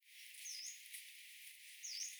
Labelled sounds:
Yellow-browed Warbler (Phylloscopus inornatus)
- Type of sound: call
- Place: Weesp, Nijverheidslaan (near Weesp), Weesp, Noord-Holland, Netherlands
- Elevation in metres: 0
- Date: 2018-10-06 09:40